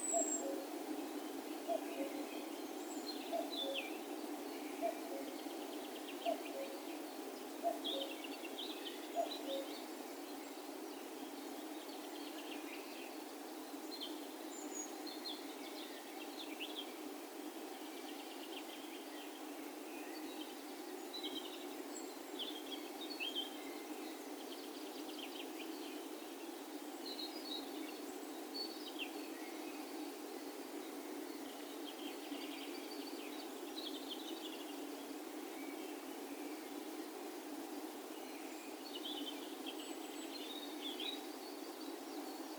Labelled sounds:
European Robin (Erithacus rubecula)
- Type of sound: song